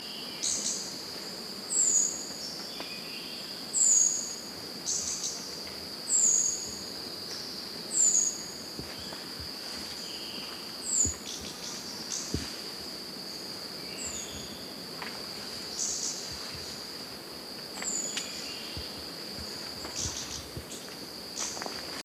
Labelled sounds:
Black-banded Flycatcher (Ficedula timorensis)
- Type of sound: alarm call, alarm call; high pitched psee
- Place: Namulutu River, Lore, Lautem, East Timor
- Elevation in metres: 25
- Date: 2005-03-12 08:30